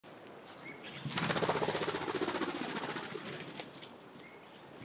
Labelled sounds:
Spruce Grouse (Canachites canadensis)
- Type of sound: wing noise
- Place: Conrad Meadows Trail, Washington, United States
- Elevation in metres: 1300
- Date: 2020-10-29 12:20
- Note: Bird flew from dirt road to perch in an evergreen tree where it proceeded to eat pine needles. No matter how hard I willed it, bird refused to vocalize